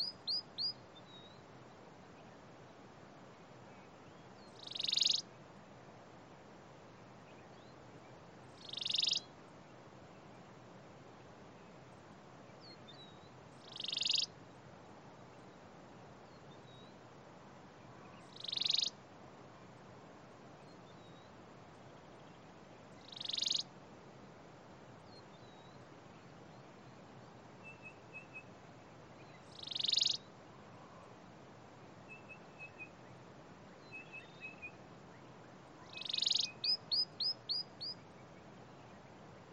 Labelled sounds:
Grey-backed Cisticola (Cisticola subruficapilla)
- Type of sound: call